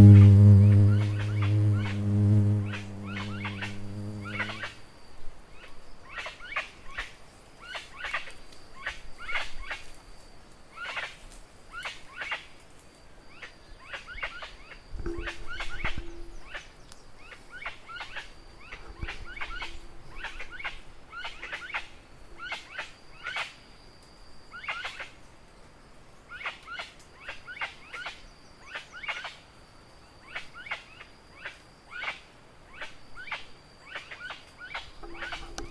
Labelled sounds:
Colombian Chachalaca (Ortalis columbiana)
- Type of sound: song